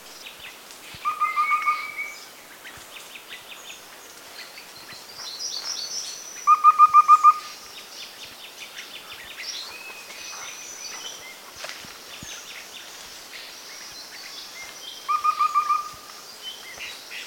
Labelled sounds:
Slender-billed Scimitar Babbler (Pomatorhinus superciliaris)
- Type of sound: song
- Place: Bompu Camp, Eaglenest, Arunachal Pradesh, India
- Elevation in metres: 2000
- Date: 2017-03-06 12:00